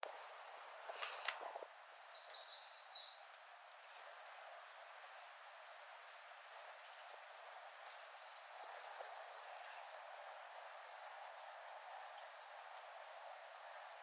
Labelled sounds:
Black-throated Grey Warbler (Setophaga nigrescens)
- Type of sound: song
- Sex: male
- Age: adult
- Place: Albuquerque, Sandoval County, New Mexico, United States
- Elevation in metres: 2000
- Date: 2020-04-19 10:00